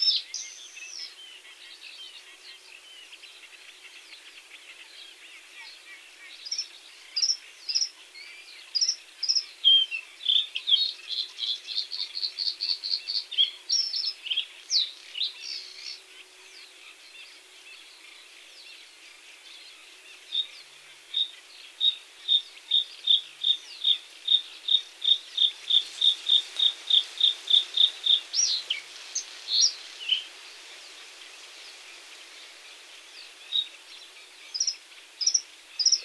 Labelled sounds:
Bluethroat (Luscinia svecica)
- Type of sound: song